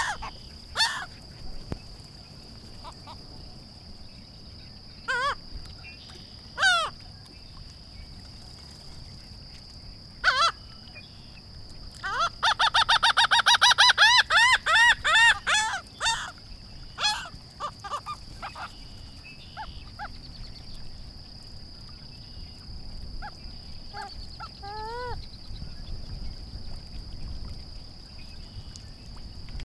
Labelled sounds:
Laughing Gull (Leucophaeus atricilla)
- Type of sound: call
- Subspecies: megalopterus
- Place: Lake Road, St. Tammany Parish, Louisiana, United States
- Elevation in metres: 0
- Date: 2016-05-16 07:00